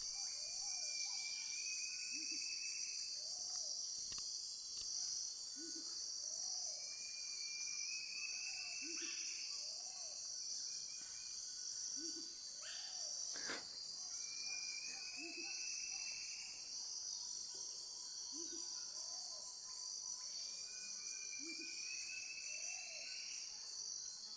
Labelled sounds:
Curve-billed Scythebill (Campylorhamphus procurvoides)
- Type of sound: song
- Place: Presidente Figueiredo, Amazonas, Brazil
- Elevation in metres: 160
- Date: 2020-12-25 07:00